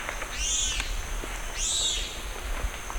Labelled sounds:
Zimmer's Flatbill (Tolmomyias assimilis)
- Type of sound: song
- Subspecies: examinatus
- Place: Rio Grande, Sierra de Imataca, Bolivar, Venezuela
- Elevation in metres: 320
- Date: 1994-07-15